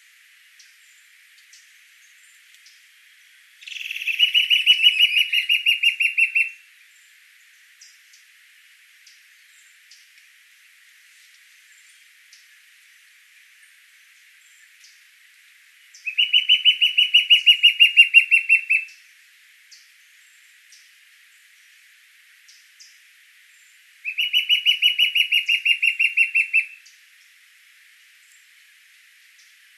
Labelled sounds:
Western Fire-eye (Pyriglena maura)
- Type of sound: song